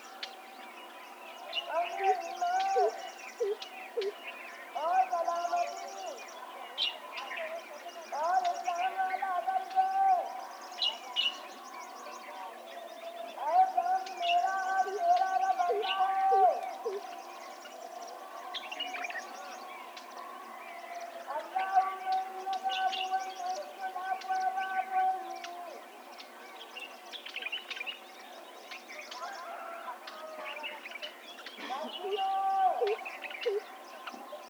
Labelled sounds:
Greater Coucal (Centropus sinensis)
- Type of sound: song